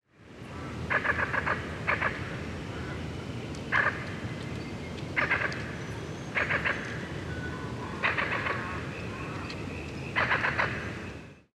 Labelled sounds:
Brown Falcon (Falco berigora)
- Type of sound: call
- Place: Lune River, Huon Valley Council, Tasmania, Australia
- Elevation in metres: 50
- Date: 2020-11-18 20:00